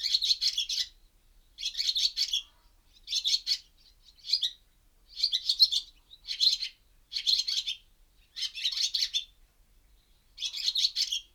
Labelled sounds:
Barn Swallow (Hirundo rustica)
- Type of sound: song